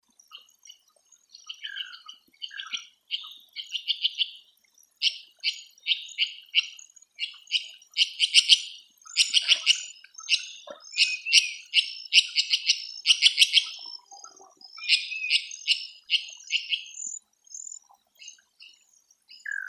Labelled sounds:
Golden-winged Parakeet (Brotogeris chrysoptera)
- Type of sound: song
- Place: Mata da Ozara, São Sebastião do Tocantins, Tocantins, Brazil
- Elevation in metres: 110
- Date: 2014-06-27 07:30